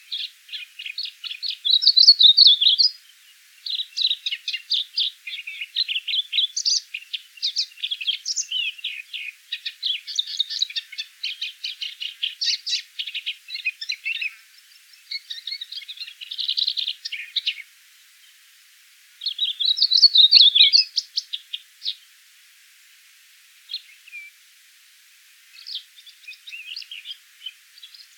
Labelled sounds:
Marsh Warbler (Acrocephalus palustris)
- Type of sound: song
- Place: City of Matlosana, Southern DC, North West, South Africa
- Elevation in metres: 1400
- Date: 2020-01-12 17:00